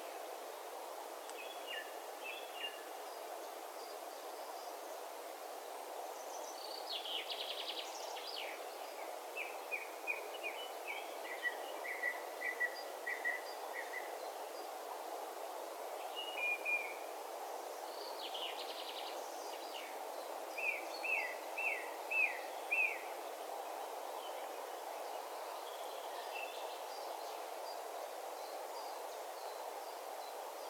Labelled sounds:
Song Thrush (Turdus philomelos)
- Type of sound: song